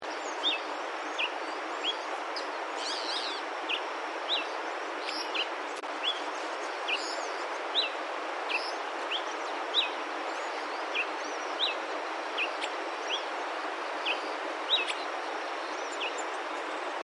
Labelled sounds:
Ruby-crowned Tanager (Tachyphonus coronatus)
- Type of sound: song
- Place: Reserva Ecológica de Guapi Açu (REGUA), RJ, Brazil
- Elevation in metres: 30
- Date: 2011-11-16 09:27
- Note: Bird in an open woodland area nestled within primary forest. Wind and other noise filtered below 300 Hz. Recorded along the "Green trail" which is away from the main lodge grounds and wetlands and heads into the higher hills in the reserve